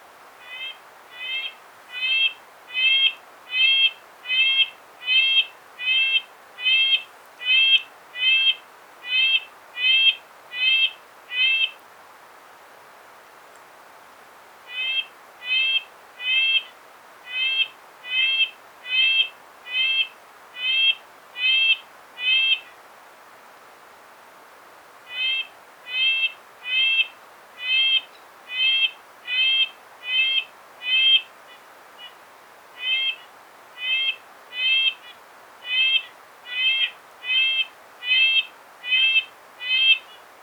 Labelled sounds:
Red-breasted Nuthatch (Sitta canadensis)
- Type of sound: call
- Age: adult
- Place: Big Pine Canyon, Inyo County, California, United States
- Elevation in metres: 2300
- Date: 2021-01-08 09:30